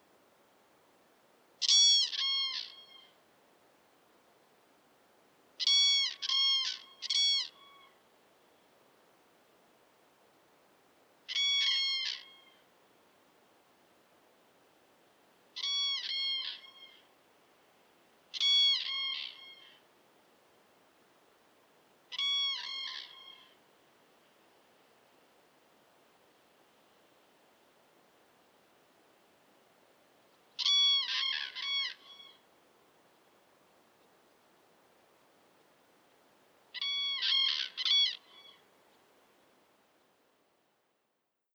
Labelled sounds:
Common Crane (Grus grus)
- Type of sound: call